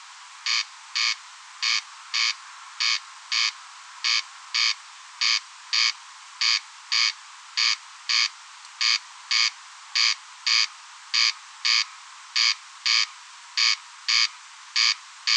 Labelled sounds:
Corn Crake (Crex crex)
- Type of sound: song
- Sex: male
- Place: Irdning (near Trautenfels), Liezen, Steiermark, Austria
- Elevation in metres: 650
- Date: 2023-06-16 04:00